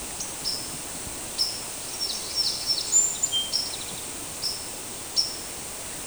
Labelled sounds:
Song Sparrow (Melospiza melodia)
- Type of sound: alarm call, call, song
- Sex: male
- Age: adult
- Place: Marais Des Carouges, Amherst, Les Laurentides, Quebec, Canada
- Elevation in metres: 280
- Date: 2023-07-17 09:40
- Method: in the hand